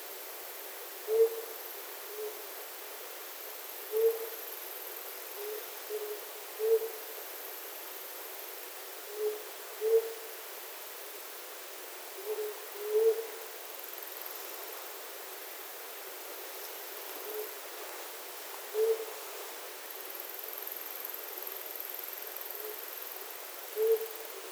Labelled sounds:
Flammulated Owl (Psiloscops flammeolus)
- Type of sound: call